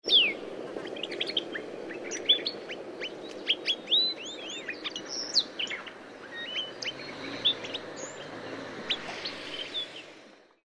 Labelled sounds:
Arabian Golden-winged Grosbeak (Rhynchostruthus percivali)
- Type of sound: call, song
- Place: Ayn Hamran, Dhofar, Oman
- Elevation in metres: 90
- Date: 2014-01-07 09:56